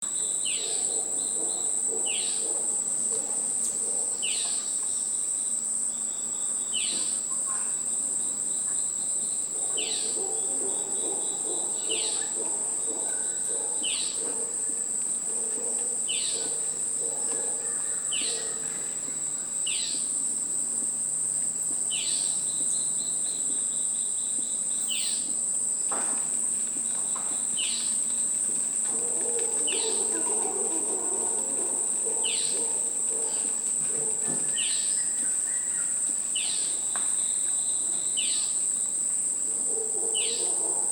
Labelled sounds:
Red-eyed Vireo (Vireo olivaceus)
- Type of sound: call
- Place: Yard, Boca del Drago, Isla Colon, Bocas del Toro, Panama
- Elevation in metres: 10
- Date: 2019-10-05 16:00
- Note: Many REVireos (hundreds) passing through today. This bird was perched and resting/digesting after feeding on fruiting tree off our deck